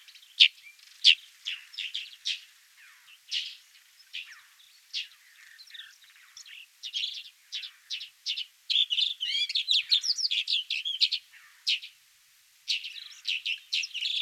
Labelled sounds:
Alpine Accentor (Prunella collaris)